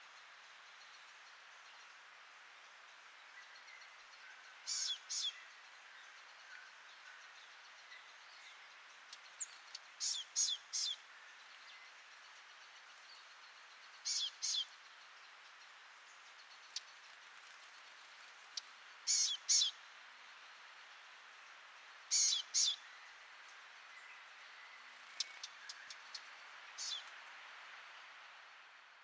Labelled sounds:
Collared Sunbird (Hedydipna collaris)
- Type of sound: call